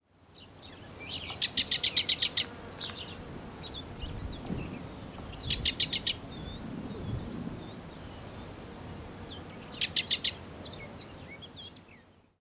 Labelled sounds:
Sardinian Warbler (Curruca melanocephala)
- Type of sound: call
- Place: Luz de Tavira, Tavira, Faro, Portugal
- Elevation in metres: 0
- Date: 2022-02-11 12:20